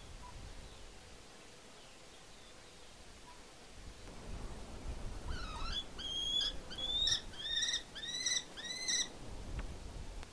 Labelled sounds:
Common Kestrel (Falco tinnunculus)
- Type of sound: call